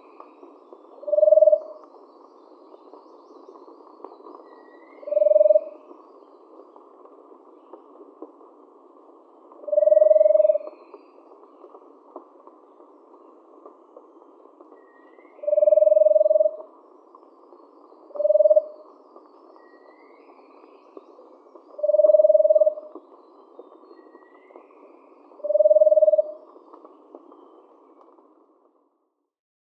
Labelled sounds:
Golden-whiskered Barbet (Psilopogon chrysopogon)
- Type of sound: song